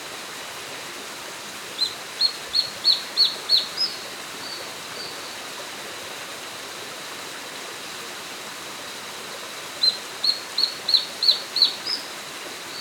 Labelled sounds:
Magdalena Antbird (Sipia palliata)
- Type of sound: song